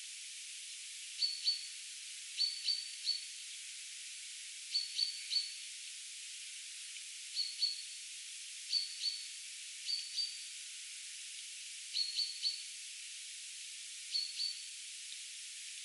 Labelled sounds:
Common Chaffinch (Fringilla coelebs)
- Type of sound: 'pink'